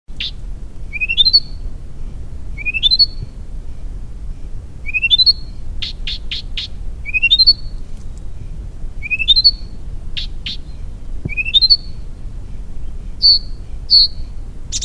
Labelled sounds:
Blyth's Reed Warbler (Acrocephalus dumetorum)
- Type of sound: song
- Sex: male
- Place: Tryggevælde Å, Varpelev, Stevns, Denmark
- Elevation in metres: 1
- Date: 2003-07-02 01:45